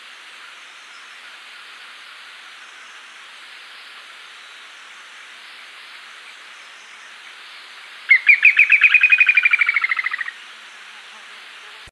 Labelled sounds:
Dusky Antbird (Cercomacroides tyrannina)
- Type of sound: song